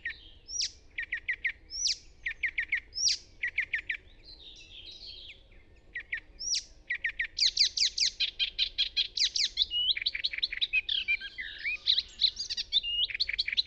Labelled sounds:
Icterine Warbler (Hippolais icterina)